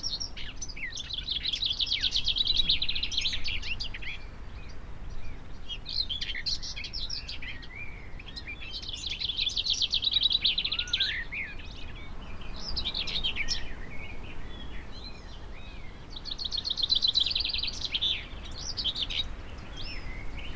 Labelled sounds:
Common Blackbird (Turdus merula)